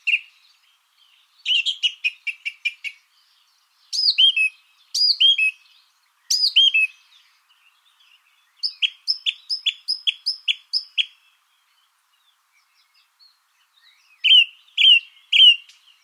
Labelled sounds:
Song Thrush (Turdus philomelos)
- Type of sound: song